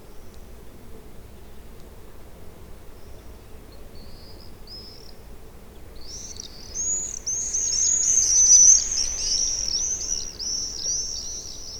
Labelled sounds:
Common Swift (Apus apus)
- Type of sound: song